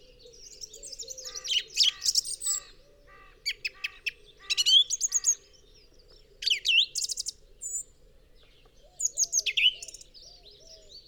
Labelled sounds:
Song Thrush (Turdus philomelos)
- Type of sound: song